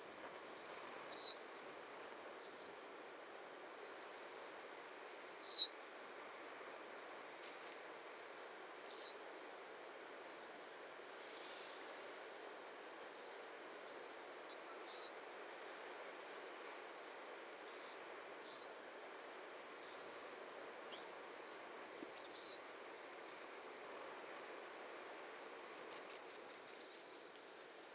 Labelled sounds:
Pine Bunting (Emberiza leucocephalos)
- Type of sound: call
- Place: Kabansky District, Buryatiya Republits, Russian Federation
- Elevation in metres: 460
- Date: 2019-06-23 05:00